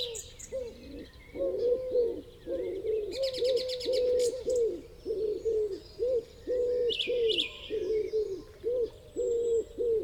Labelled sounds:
Common Wood Pigeon (Columba palumbus)